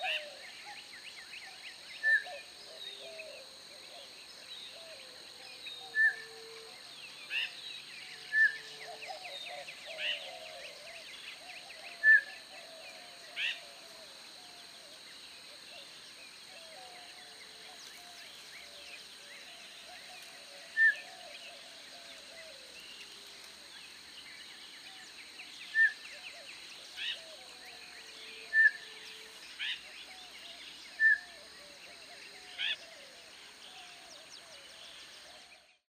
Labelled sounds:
Audubon's Oriole (Icterus graduacauda)